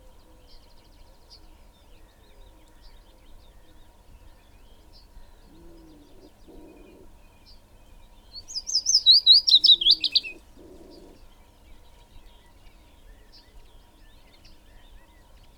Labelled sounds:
Willow Warbler (Phylloscopus trochilus)
- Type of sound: song